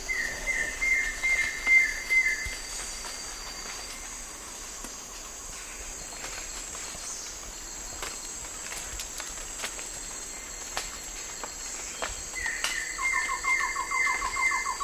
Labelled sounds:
Cocha Antshrike (Thamnophilus praecox)
- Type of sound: song